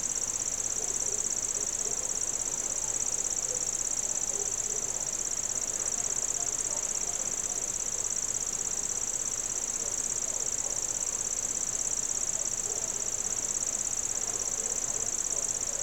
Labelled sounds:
Lanceolated Warbler (Locustella lanceolata)
- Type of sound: song